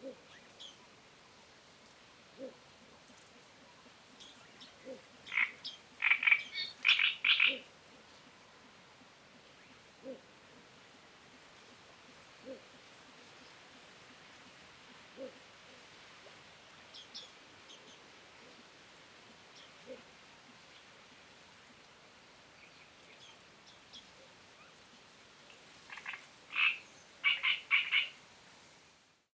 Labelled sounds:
Great Reed Warbler (Acrocephalus arundinaceus)